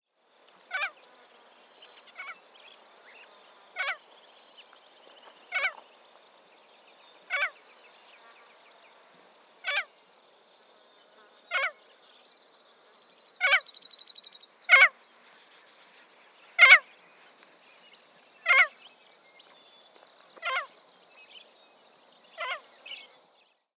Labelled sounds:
Long-billed Corella (Cacatua tenuirostris)
- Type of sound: call
- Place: Yathong Nature Reserve, Eastern Boundary, New South Wales, Australia
- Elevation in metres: 190
- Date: 2021-10-03 09:00
- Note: Corella seen flying high overhead but bad light & wasn't able to get a clear enough look to distinguish species. Sounds better for Long-billed Corella